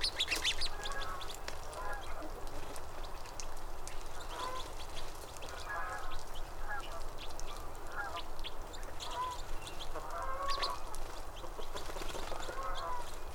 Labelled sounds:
Red Crossbill (Loxia curvirostra)